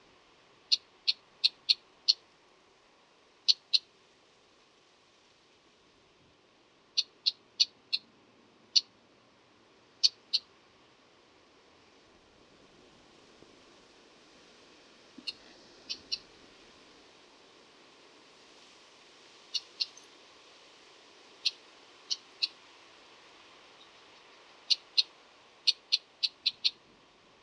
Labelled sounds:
Red-backed Shrike (Lanius collurio)
- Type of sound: "tek" call, call
- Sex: male
- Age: adult
- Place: Rõude, Lääne-Nigula Parish, Lääne maakond, Estonia
- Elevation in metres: 10
- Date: 2020-07-06 20:00
- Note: Rattle of a bird flying overhead